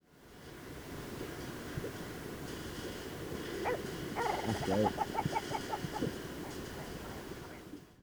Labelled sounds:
Willow Ptarmigan (Lagopus lagopus)
- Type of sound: call
- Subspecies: scotica
- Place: Schiehallion, Perth and Kinross, Scotland, United Kingdom
- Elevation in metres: 950
- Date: 2023-11-25 10:00